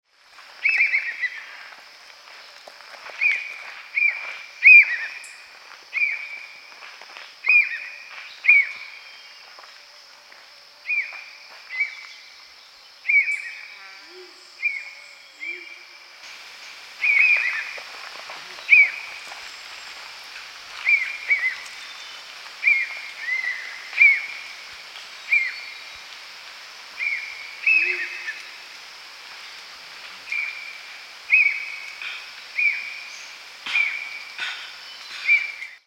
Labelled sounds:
Sulawesi Hawk-Eagle (Nisaetus lanceolatus)
- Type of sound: song
- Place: Lore Lindu National Park, Sulawesi, Indonesia
- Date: 2007-09-27